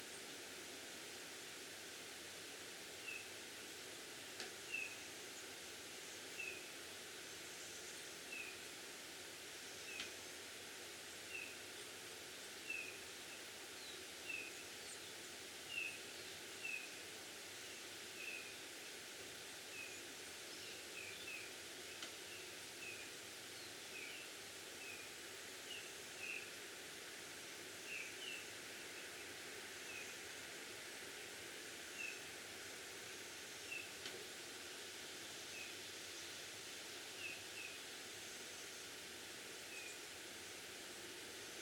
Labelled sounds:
Eurasian Bullfinch (Pyrrhula pyrrhula)
- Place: Edsgatan, Karlstad, Värmlands län, Sweden
- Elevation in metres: 60
- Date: 2020-10-07 04:30